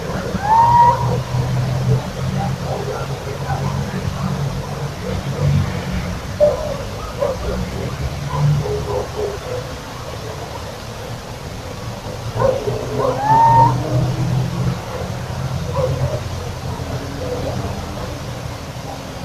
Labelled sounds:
Little Owl (Athene noctua)
- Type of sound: song